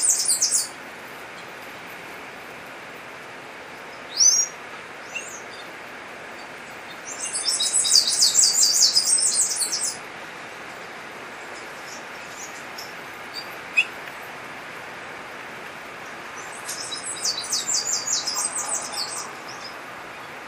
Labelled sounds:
Palm Tanager (Thraupis palmarum)
- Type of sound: song